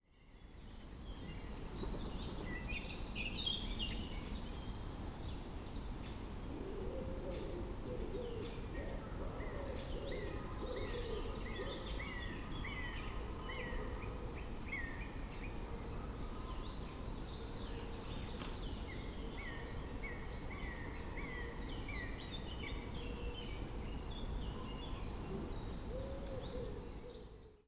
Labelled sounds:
Goldcrest (Regulus regulus)
- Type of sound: call
- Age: adult
- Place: Ards and North Down, Northern Ireland, United Kingdom
- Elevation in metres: 30
- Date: 2022-04-20 07:00
- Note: I left recording gear in tall mixed woodland and let the device record remotely for four hours. I was pleased to hear this passing Goldcrest because the species' conversational contact calls are both high-pitched and feeble, making them hard to register on my device. You can hear the thin, lispy call-notes at 0:02, 0:05, 0:12, 0:16. 0:19 and 0:25. Also on the clip, albeit briefly and possibly not easy to discern, is BLACKCAP at 0:02 (and later too); DUNNOCK 0:04; WOODPIGEON 0:06; COAL TIT 0:07; GREYLAG GOOSE 0:10; BUZZARD at 0:11 and 0:20